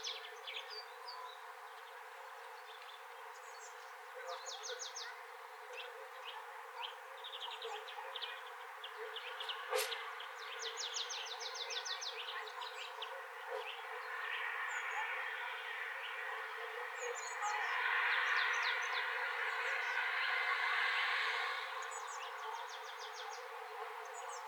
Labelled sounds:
Marsh Tit (Poecile palustris)
- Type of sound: song